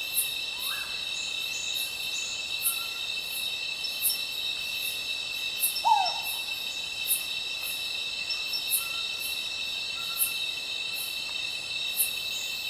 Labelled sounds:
Sunda Scops Owl (Otus lempiji)
- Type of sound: song